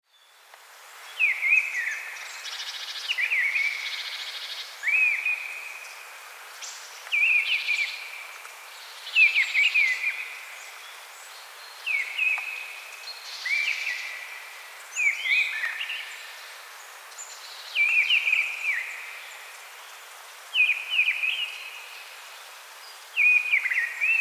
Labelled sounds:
Mistle Thrush (Turdus viscivorus)
- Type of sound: song
- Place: Naturpark Stromberg-Heuchelberg, Baden-Württemberg, Germany
- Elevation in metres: 320
- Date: 2015-02-22
- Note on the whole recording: Late morning, deciduous forest